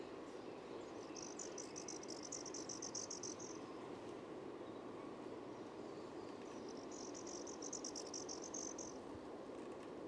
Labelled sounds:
Eurasian Wren (Troglodytes troglodytes)
- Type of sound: call
- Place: Carolles, Manche, Normandie, France
- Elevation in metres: 60
- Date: 2022-04-01 10:00